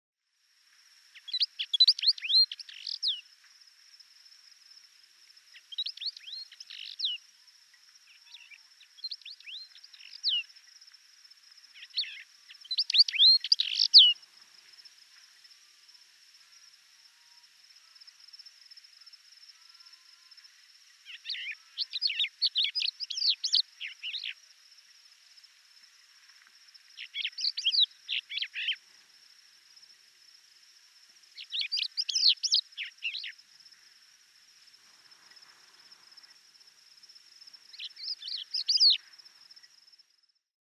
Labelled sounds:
Thekla's Lark (Galerida theklae)
- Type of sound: song
- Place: Debre Libanos area, Ethiopia
- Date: 2015-12-01 13:00